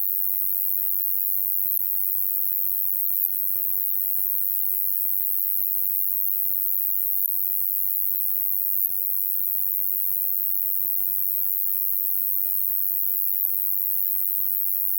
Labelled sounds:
Large Conehead (Ruspolia nitidula)
- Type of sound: calling song